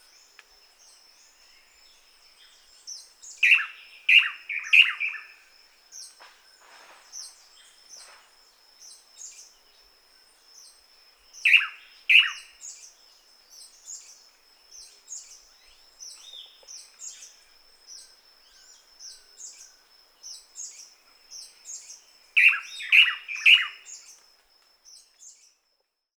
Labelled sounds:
Blue Manakin (Chiroxiphia caudata)
- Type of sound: canto